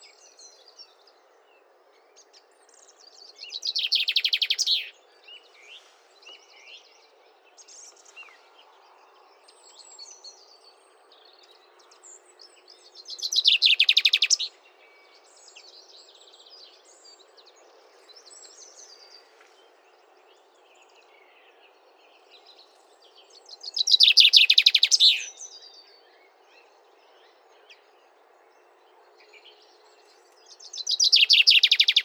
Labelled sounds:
Common Chaffinch (Fringilla coelebs)
- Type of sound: song
- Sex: male
- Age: adult
- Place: Arrondissement de Caen (near Feuguerolles-Bully), Calvados, Normandy, France
- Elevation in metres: 50
- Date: 2024-02-20 09:02